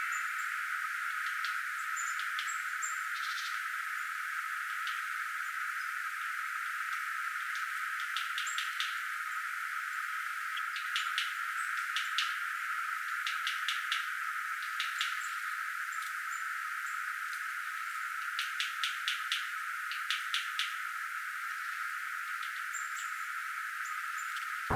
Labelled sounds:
Eurasian Nuthatch (Sitta europaea)
- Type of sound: splits wood nut (córylus avellána) on oak crust